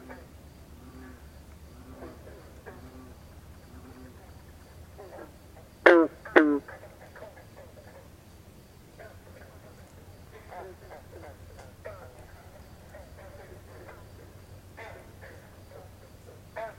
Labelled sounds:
Bronze Frog (Aquarana clamitans)
- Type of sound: advertisement call